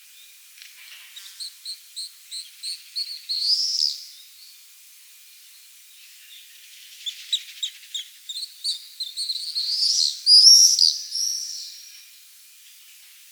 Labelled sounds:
Common Swift (Apus apus)
- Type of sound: call, flight call
- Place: Hyères, Var, Provence-Alpes-Côte d'Azur, France
- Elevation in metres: 60
- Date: 2017-06-21 07:00